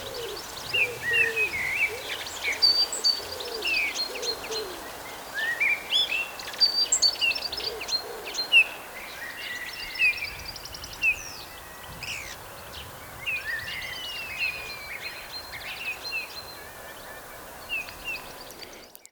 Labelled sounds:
Eurasian Bullfinch (Pyrrhula pyrrhula)
- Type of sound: song